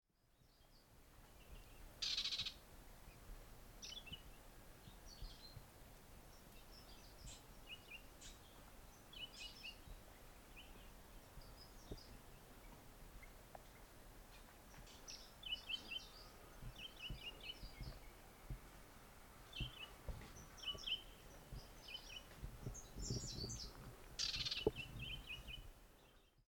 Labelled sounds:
Lesser Whitethroat (Curruca curruca)
- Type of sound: call
- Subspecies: halimodendri
- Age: adult
- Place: Nahwa-Al Sadah Picnic Point, Oman
- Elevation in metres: 140
- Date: 2021-10-30 08:00
- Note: Two rattles, with natural spacing, given by bird in low bushes in wadi. Subspecific ID as halimodendri presumed, but call matches taxon wintering widely in E Arabia, which is presumed to be halimodendri